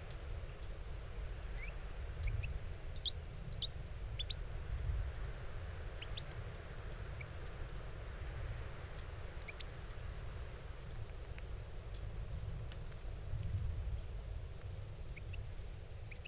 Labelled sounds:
European Goldfinch (Carduelis carduelis)